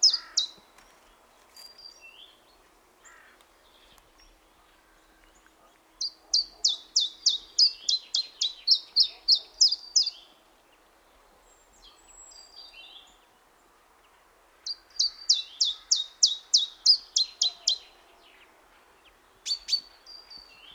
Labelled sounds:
Common Chiffchaff (Phylloscopus collybita)
- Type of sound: song